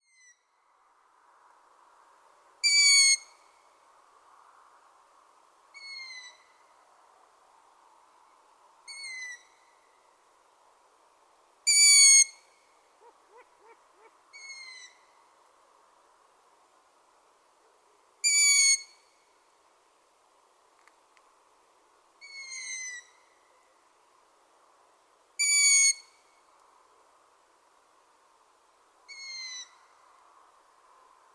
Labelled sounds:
Long-eared Owl (Asio otus)
- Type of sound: begging call
- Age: juvenile
- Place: La Moraña (near Arévalo), Ávila, Castilla y León, Spain
- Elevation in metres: 850
- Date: 2021-05-23 23:00
- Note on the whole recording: Chicks out of nest, perched on a pinus tree. Parents are near and you can hear them. Habitat: Pinus pinaster forest outside of city